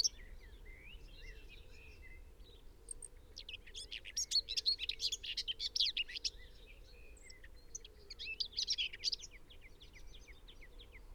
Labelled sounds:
Common Whitethroat (Curruca communis)
- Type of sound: song